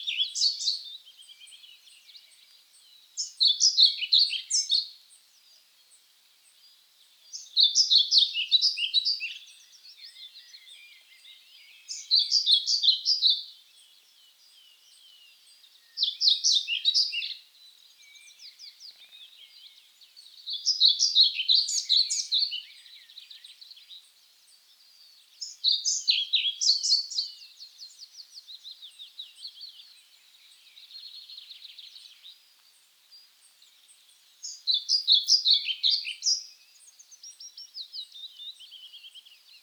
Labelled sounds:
European Pied Flycatcher (Ficedula hypoleuca)
- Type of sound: song